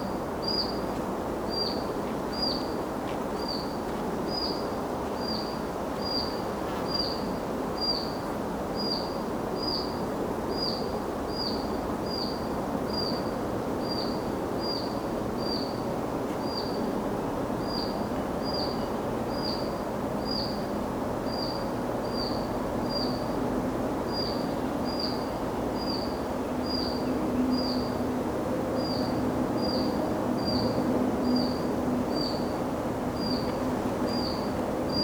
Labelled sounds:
Collared Flycatcher (Ficedula albicollis)
- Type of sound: alarm call